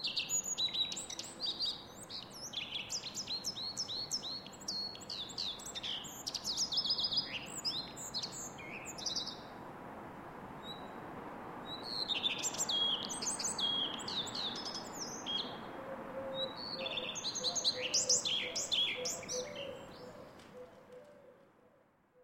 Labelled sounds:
Common Redstart (Phoenicurus phoenicurus)